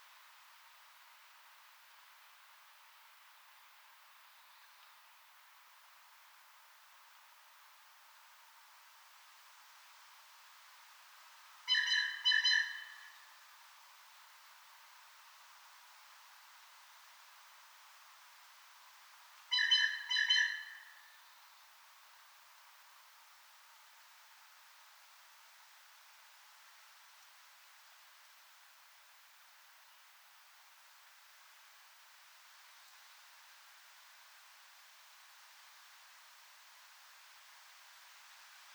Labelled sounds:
Blue Jay (Cyanocitta cristata)
- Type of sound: call